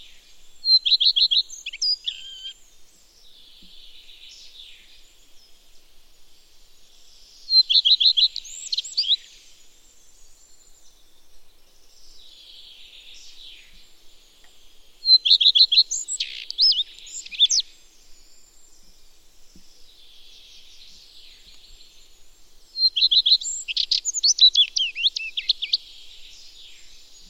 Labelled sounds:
Common Redstart (Phoenicurus phoenicurus)
- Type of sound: song